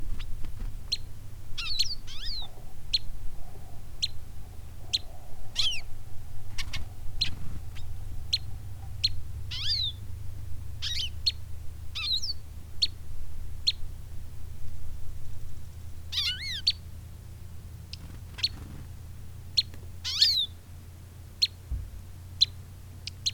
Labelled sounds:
Thick-billed Siskin (Spinus crassirostris)
- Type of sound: call
- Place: Sajama NP, Oruro, BO, Bolivia
- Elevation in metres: 4300
- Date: 2005-12-08 07:34
- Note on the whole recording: Habitat: Polylepis. Weather: Clear, sunny. Distance to observer: 15m. Id-ed by: Sight. Sex of main vocalizer: ?. Number vocalizing: 1